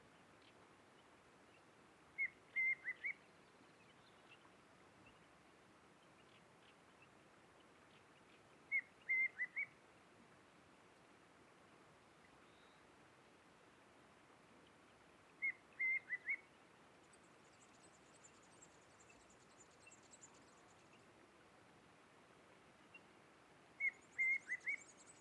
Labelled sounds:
Tawny Antpitta (Grallaria quitensis)
- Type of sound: song
- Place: Fómeque, Cundinamarca - Valle del Frailejón - PNN Chingaza, Colombia
- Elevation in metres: 3200
- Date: 2016-01-14 07:30